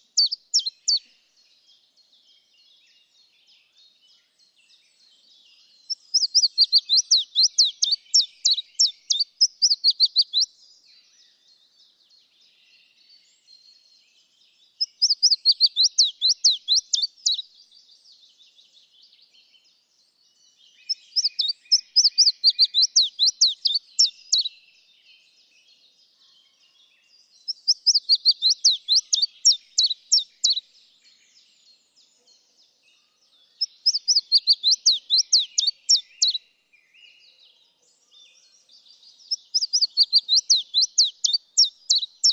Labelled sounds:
Common Chiffchaff (Phylloscopus collybita)